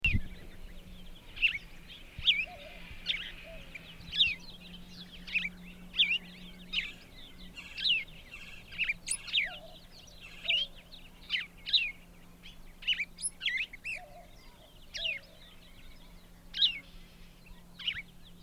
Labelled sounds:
Grey Vireo (Vireo vicinior)
- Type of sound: song
- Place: Bahía de Kino, Sonora, Mexico
- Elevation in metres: 0
- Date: 2016-04-14 08:00
- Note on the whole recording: Two individuals singing from coastal desert scrub with abundant Bursera microphylla